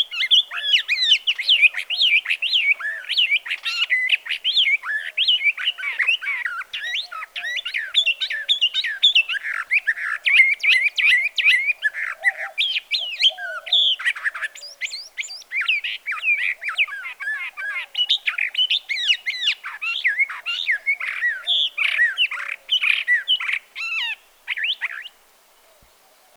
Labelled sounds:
Grey Thrasher (Toxostoma cinereum)
- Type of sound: call